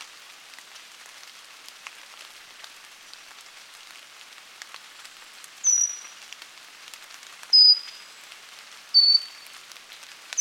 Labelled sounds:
Pygmy Cupwing (Pnoepyga pusilla)
- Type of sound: song